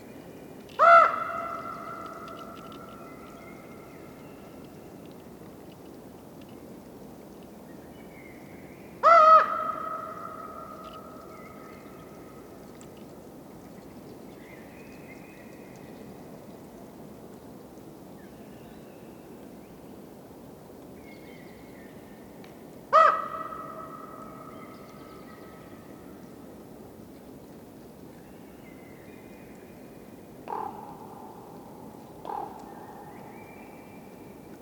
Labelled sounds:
Northern Raven (Corvus corax)